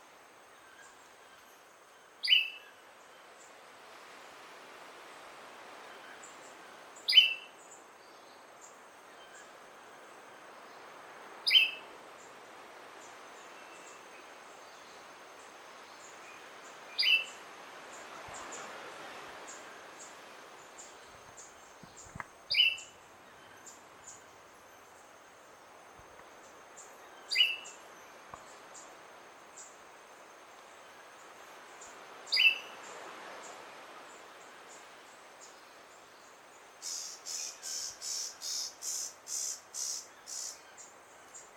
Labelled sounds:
Riverside Wren (Cantorchilus semibadius)
- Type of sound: call